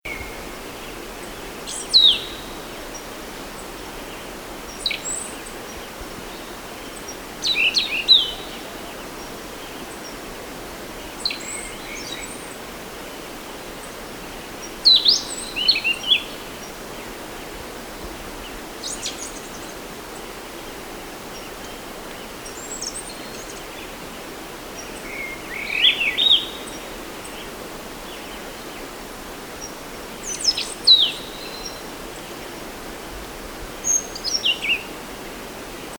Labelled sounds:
Pale-eyed Thrush (Turdus leucops)
- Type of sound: song
- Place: Sacramento, on road La Paz - Coroico (La Paz), Bolivia
- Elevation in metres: 2200
- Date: 2019-10-15 15:37
- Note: Initially we thought a Glossy-black or a Chiguanco Thrush but we photographed about 20 minutes later at about the same spot a Pale-eyed Thrush. So we think it is a Pale-eyed Thrush we like confirmation